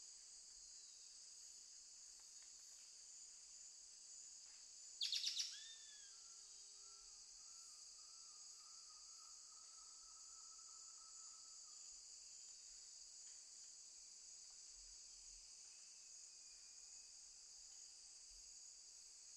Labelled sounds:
Elegant Woodcreeper (Xiphorhynchus elegans)
- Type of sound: song
- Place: Tarapacá, Amazonas Department. Campamento Doña Flor, Colombia
- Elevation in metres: 90
- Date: 2019-11-13 07:30